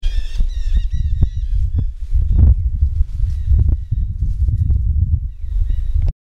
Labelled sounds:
Golden-capped Parakeet (Aratinga auricapillus)
- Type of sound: song
- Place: Israelândia, Israelândia, Goiás, Brazil
- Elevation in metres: 420
- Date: 2016-06-29 11:53
- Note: Flying dry forest at Pesque-Pague Pirarucu ridge. With Erika Valadão and Márcia Pâmela Carvalho